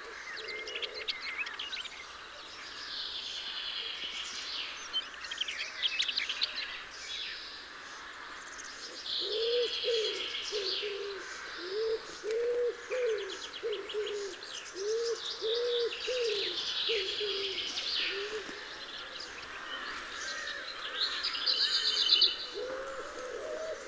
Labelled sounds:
Lesser Whitethroat (Curruca curruca)